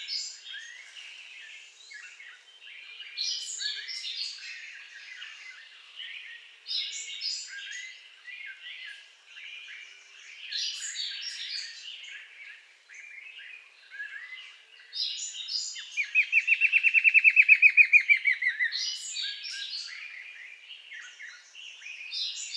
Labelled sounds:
Ivory-billed Woodcreeper (Xiphorhynchus flavigaster)
- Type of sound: song